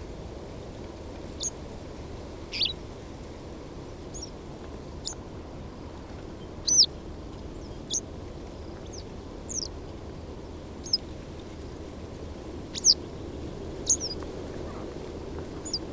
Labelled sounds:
Western Yellow Wagtail (Motacilla flava)